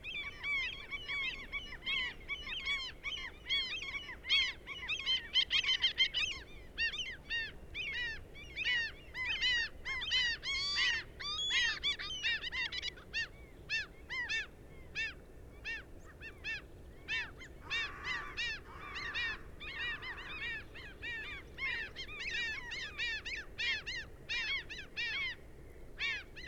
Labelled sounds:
Common Gull (Larus canus)